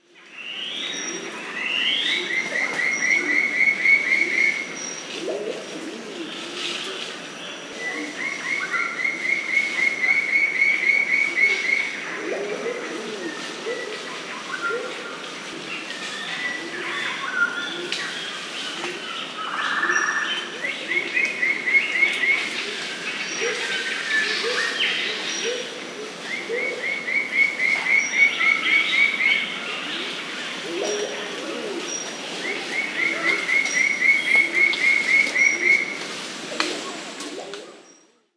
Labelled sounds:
Pied Monarch (Arses kaupi)
- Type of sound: song
- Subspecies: terraereginae
- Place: Daintree National Park (near Kimberley), Queensland, Australia
- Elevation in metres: 160
- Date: 2013-11-12 07:30